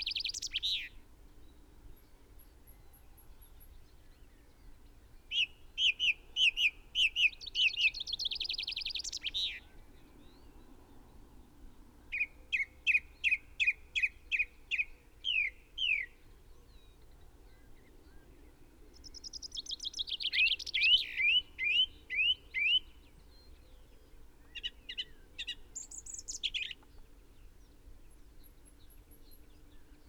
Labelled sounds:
Song Thrush (Turdus philomelos)
- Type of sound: song